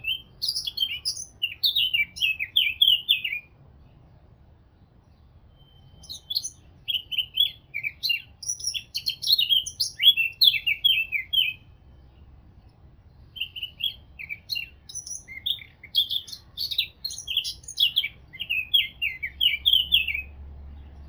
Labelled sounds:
Eurasian Blackcap (Sylvia atricapilla)
- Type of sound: song